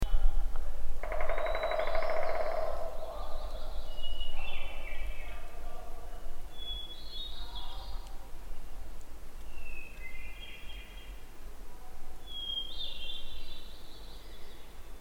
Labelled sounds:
American Three-toed Woodpecker (Picoides dorsalis)
- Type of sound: drumming
- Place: Stoner Mesa, San Juan NF, Dolores County, Colorado, United States
- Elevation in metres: 3100
- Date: 2014-06-28 20:33
- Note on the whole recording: Regular drum sequence from a bird about ~40m from mic. If you listen carefully, halfway through the cut you might hear Arnold Schwarzenegger at our campsite